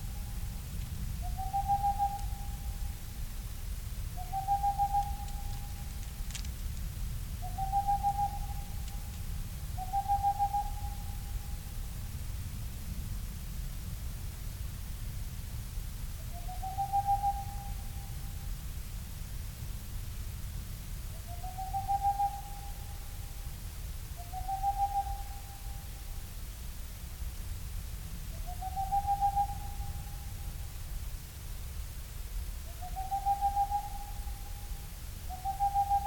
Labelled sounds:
Boreal Owl (Aegolius funereus)
- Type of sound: song